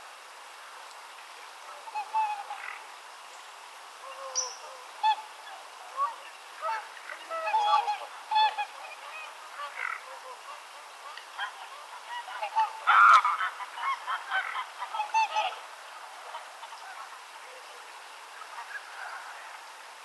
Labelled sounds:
Whooper Swan (Cygnus cygnus)